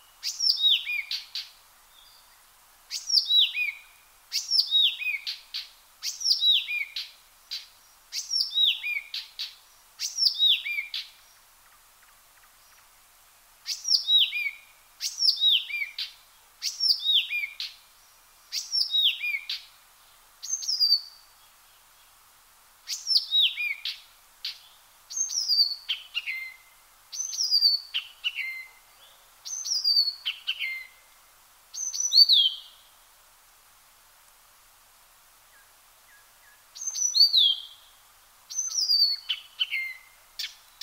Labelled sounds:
Blyth's Reed Warbler (Acrocephalus dumetorum)